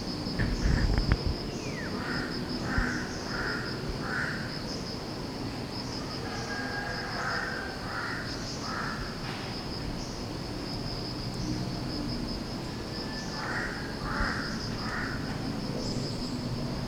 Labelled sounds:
Large-billed Crow (Corvus macrorhynchos)
- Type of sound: call